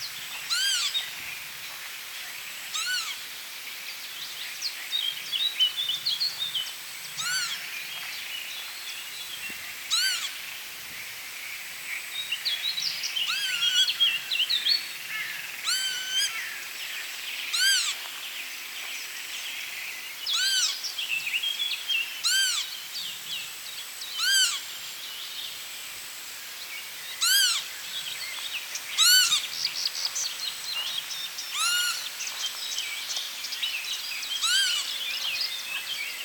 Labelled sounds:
Northern Lapwing (Vanellus vanellus)
- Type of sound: alarm call
- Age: adult
- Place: Pince-Marof, Općina Podturen, Lendava, Slovenia
- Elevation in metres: 160
- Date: 2022-06-03 16:20